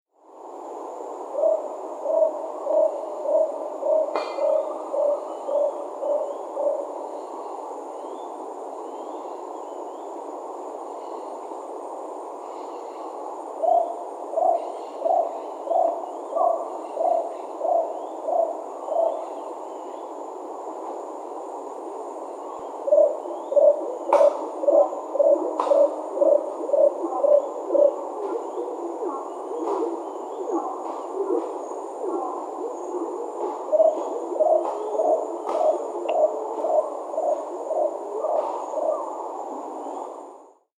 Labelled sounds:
Scarlet-crowned Barbet (Capito aurovirens)
- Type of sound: song
- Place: R’o Yanayacu area near Muyuna lodge, Loreto, Peru
- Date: 2010-08-02 7:30